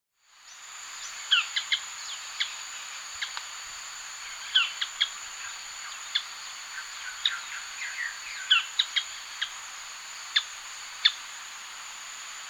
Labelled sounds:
Red-and-white Spinetail (Certhiaxis mustelinus)
- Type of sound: call
- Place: Padre Island near Cumaceba lodge, Loreto, Peru
- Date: 2010-07-29 8:30